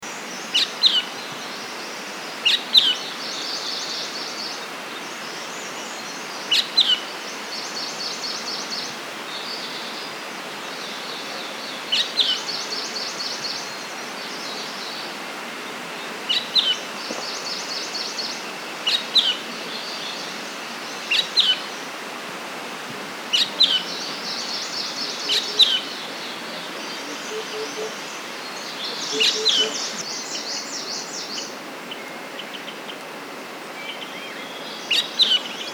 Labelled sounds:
Black Bulbul (Hypsipetes leucocephalus)
- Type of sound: call
- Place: Longcanggou, Yingjing, Sichuan, China
- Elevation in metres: 1800
- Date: 2013-05-27 09:18
- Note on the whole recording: [I am not sure whether the bulbuls made the two "song" phrases at the end of this track]